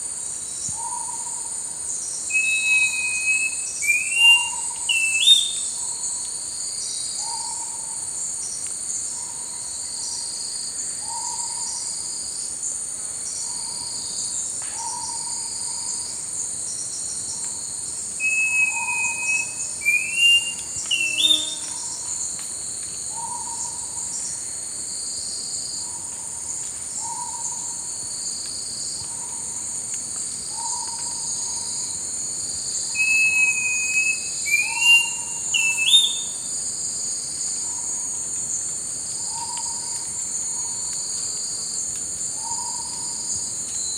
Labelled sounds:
Brown-winged Schiffornis (Schiffornis turdina)
- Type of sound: song
- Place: 1km from Nanay River, near Mishana, Peru
- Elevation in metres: 100
- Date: 2014-10-02 17:00